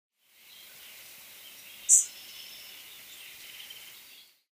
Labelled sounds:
Lazuli Bunting (Passerina amoena)
- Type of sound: flight call
- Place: Kitchen Creek Rd, south section, Cleveland National Forest, San Diego County, California, United States
- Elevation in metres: 1300
- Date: 2013-04-05 10:30
- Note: I saw a bird in flight, though not identified to species by sight